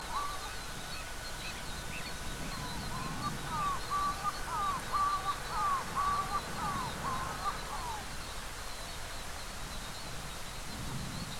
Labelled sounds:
Giant Snipe (Gallinago undulata)
- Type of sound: ID certainty 100%. (Archiv. tape 381 side A track 17 seq. B)